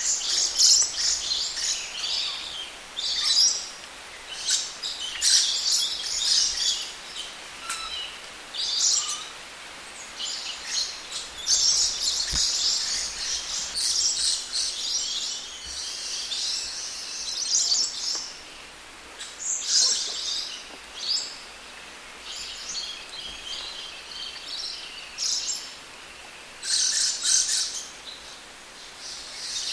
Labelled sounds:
Olive-headed Lorikeet (Trichoglossus euteles)
- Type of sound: call